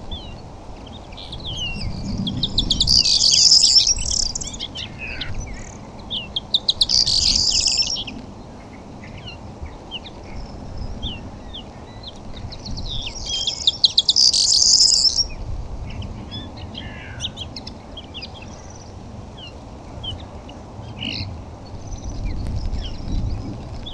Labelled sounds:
Corn Bunting (Emberiza calandra)
- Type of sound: song